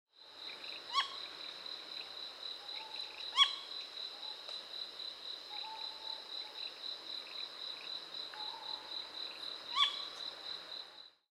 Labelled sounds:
Ryukyu Scops Owl (Otus elegans)
- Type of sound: call
- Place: Amami National forest, north part of Amami, Japan
- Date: 2015-05-30 19:00